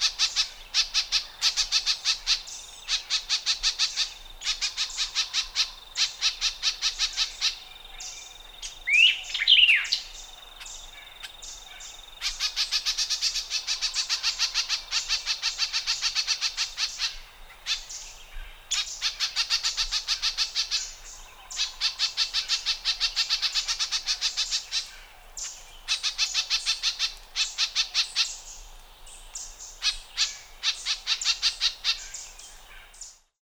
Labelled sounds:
White-eyed Vireo (Vireo griseus)
- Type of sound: alarm call